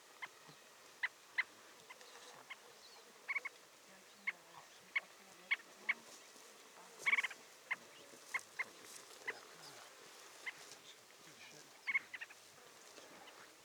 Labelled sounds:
Pallas's Sandgrouse (Syrrhaptes paradoxus)
- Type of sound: flight call
- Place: Durgun, Khovd, Mongolia
- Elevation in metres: 1200
- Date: 2022-09-03 09:00